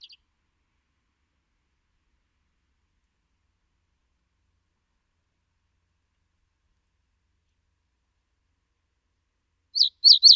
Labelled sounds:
Common Reed Bunting (Emberiza schoeniclus)